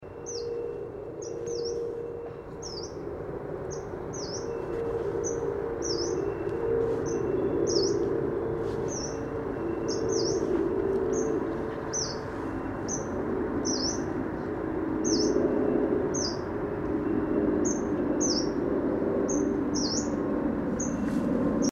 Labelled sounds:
Yellow-browed Warbler (Phylloscopus inornatus)
- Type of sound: call
- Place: Great Britain (near London), Greater London, England, United Kingdom
- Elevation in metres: 10
- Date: 2020-11-29 10:30